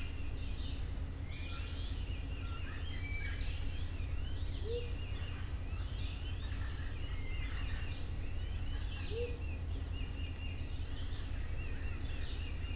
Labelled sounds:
Whooping Motmot (Momotus subrufescens)
- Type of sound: song